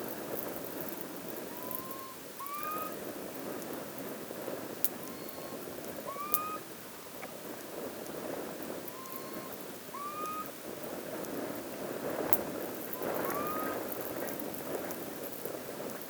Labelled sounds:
Little Owl (Athene noctua)